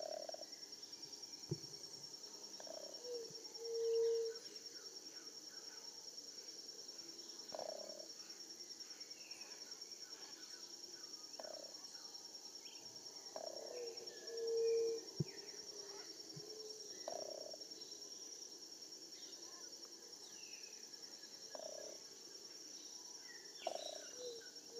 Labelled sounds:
Green Ibis (Mesembrinibis cayennensis)
- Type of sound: call